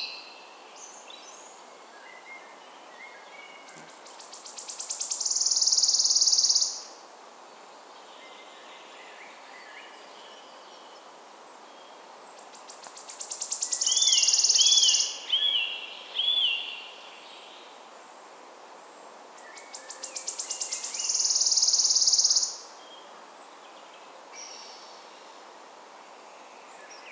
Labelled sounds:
Wood Warbler (Phylloscopus sibilatrix)
- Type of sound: song